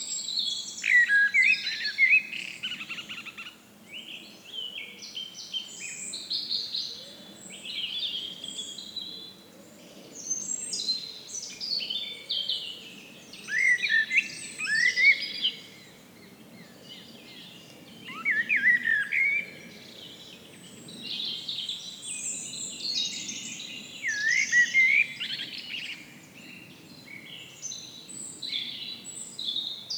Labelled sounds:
Common Blackbird (Turdus merula)
- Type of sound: song